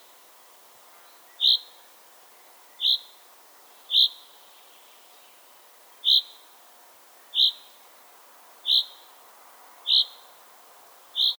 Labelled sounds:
Common Chaffinch (Fringilla coelebs)